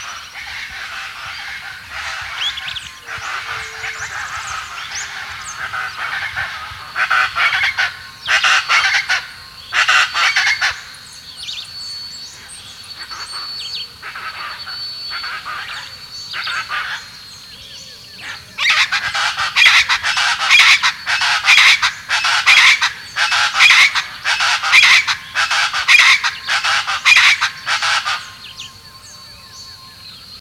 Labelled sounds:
Chaco Chachalaca (Ortalis canicollis)
- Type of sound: song